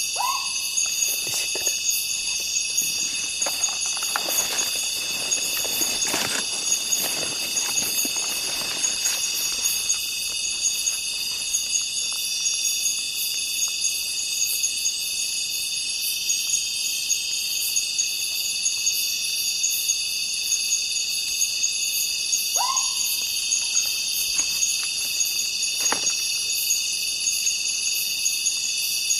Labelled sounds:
Sunda Scops Owl (Otus lempiji)
- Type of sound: call